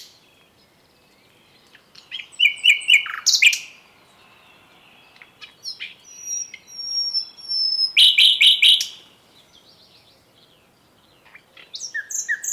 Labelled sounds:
Common Nightingale (Luscinia megarhynchos)
- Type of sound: song